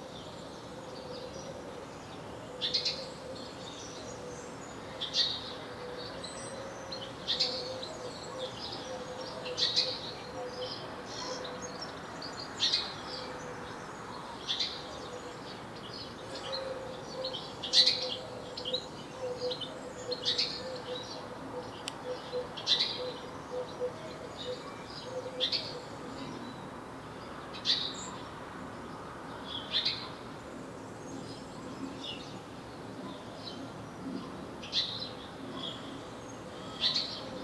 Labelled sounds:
House Sparrow (Passer domesticus)
- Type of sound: call